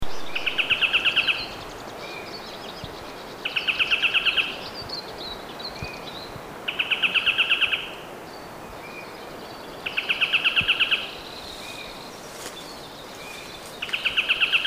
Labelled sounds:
Ochre-flanked Tapaculo (Eugralla paradoxa)
- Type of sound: song
- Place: Parque Puyehue, Chile
- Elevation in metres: 580
- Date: 2009-12-25 17:00